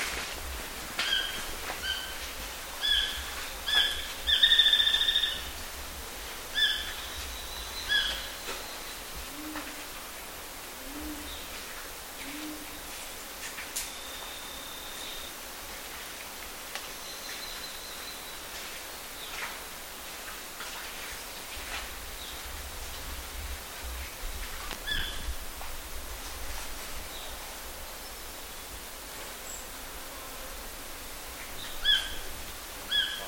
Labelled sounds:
Sulawesi Drongo (Dicrurus montanus)
- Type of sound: song
- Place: Lore Lindu National Park, Sulawesi, Indonesia
- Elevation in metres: 1900
- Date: 2014-09-10 10:00